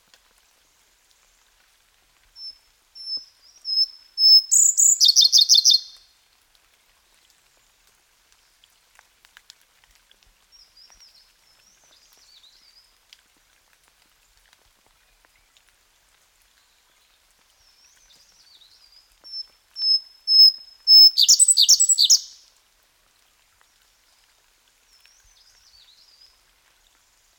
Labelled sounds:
Indian Blue Robin (Larvivora brunnea)
- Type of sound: song
- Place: Ilam, Eastern Region, Nepal
- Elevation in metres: 2550
- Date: 2017-04-23 08:00
- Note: Recorded on a drizzly morning in the search for Red Panda